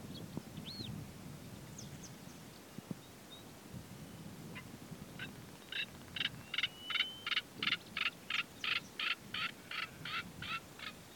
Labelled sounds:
Northern Black Korhaan (Afrotis afraoides)
- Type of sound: call